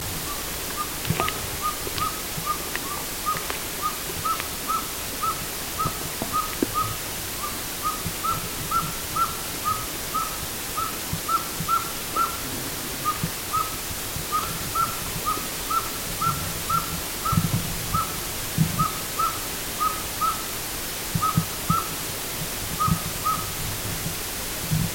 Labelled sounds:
Northern Saw-whet Owl (Aegolius acadicus)
- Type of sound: call
- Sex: male
- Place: Angeles Crest Highway mile 60.7, San Gabriel Mountains, Los Angeles County, California, United States
- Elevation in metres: 2100
- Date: 2017-06-07 00:26
- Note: Male advertising toots recorded on a north-facing slope with Jeffrey pine, sugar pine, white fir, and montane chaparral. Recorded at a range of about 40 meters. Equipment: Sony PCM-M10 recorder, Sennheiser ME62 microphone, and a Telinga 22 inch parabolic dish. Edits to the file: trimmed at both ends and normalized to -3 dB